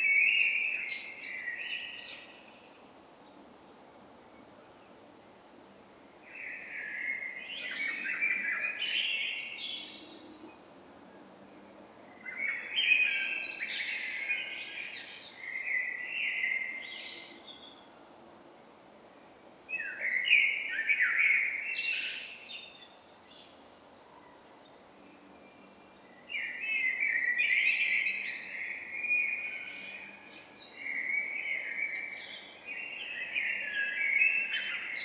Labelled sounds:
Common Blackbird (Turdus merula)